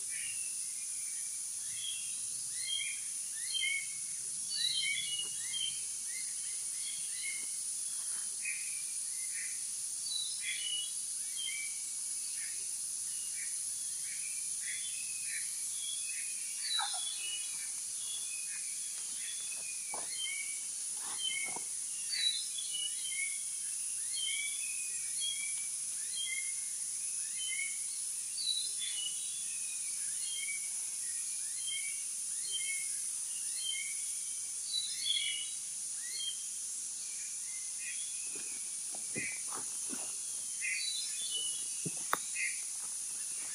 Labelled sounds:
White-throated Thrush (Turdus assimilis)